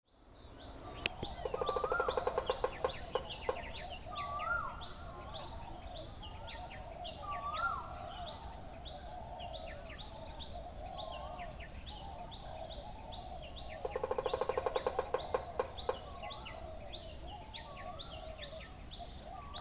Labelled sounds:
Rufous Woodpecker (Micropternus brachyurus)
- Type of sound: drumming
- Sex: female
- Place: Mae Hia, Mueang Chiang Mai District, Chiang Mai, Thailand
- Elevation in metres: 340
- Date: 2013-02-16 09:00